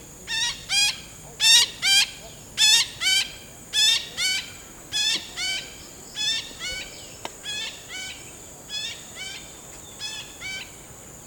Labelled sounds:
Red-breasted Parakeet (Psittacula alexandri)
- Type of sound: flight call
- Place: Kranji Marshes, Singapore
- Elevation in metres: 10
- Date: 2020-06-28 17:59